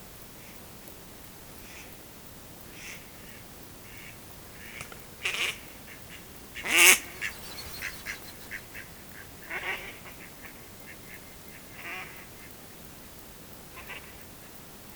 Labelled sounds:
Mallard (Anas platyrhynchos)
- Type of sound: flight call, nocturnal flight call
- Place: Chavenay, Yvelines, Île-de-France, France
- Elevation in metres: 80
- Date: 2020-05-05 02:00